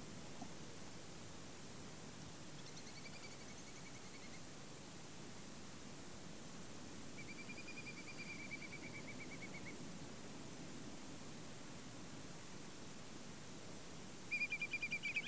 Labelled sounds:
Eurasian Whimbrel (Numenius phaeopus)
- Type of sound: nocturnal flight call